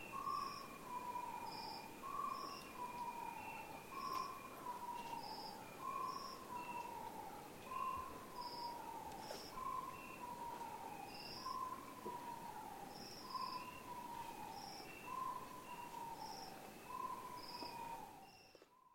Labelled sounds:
Latham's Francolin (Peliperdix lathami)
- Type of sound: song
- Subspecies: lathami
- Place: Forêt classée du Mont Tonkoui, Man, Montagnes District, Ivory Coast
- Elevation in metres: 1100
- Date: 2022-01-24 05:00